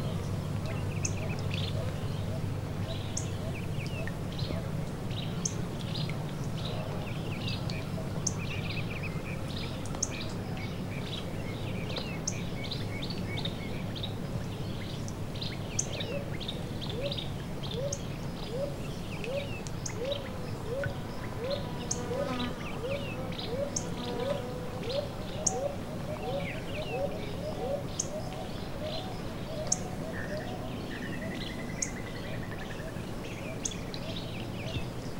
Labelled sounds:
Plain-breasted Ground Dove (Columbina minuta)
- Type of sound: song